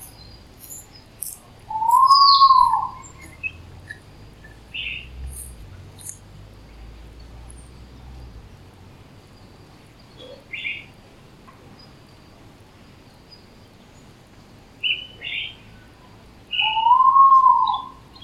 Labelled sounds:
Coral-billed Ground Cuckoo (Carpococcyx renauldi)
- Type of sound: call
- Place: Khao Yai National Park, Thailand
- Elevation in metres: 700
- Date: 2020-03-08 12:30